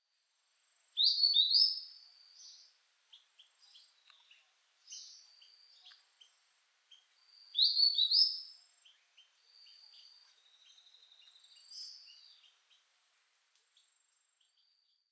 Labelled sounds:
Grey-headed Canary-flycatcher (Culicicapa ceylonensis)
- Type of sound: song
- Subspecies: calochrysea
- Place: Phou Phanang (Tun Wealth), Vientiane Prefecture, Laos
- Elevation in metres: 180
- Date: 2020-10-25 07:15
- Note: Same bird as XC599182